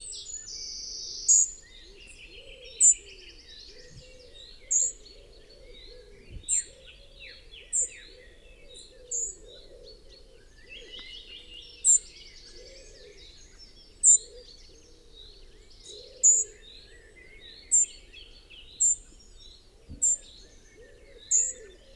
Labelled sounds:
Spotted Flycatcher (Muscicapa striata)
- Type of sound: call, song
- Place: Ryedale District (near West Lutton), North Yorkshire, England, United Kingdom
- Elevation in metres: 100
- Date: 2016-06-19 06:07
- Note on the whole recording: Spotted flycatcher call and song ... not filtered ... parabolic